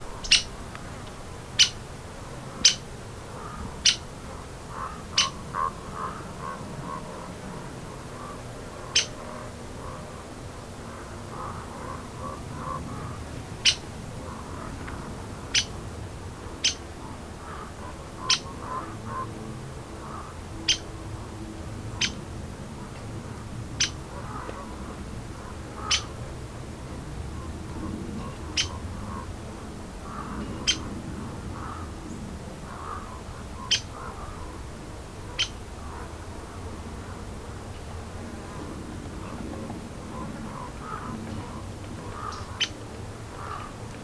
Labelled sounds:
Ladder-backed Woodpecker (Dryobates scalaris)
- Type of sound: call, drumming
- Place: 117th East, Ave. I, Lancaster, Los Angeles County, California, United States
- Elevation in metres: 750
- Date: 2018-10-28 13:56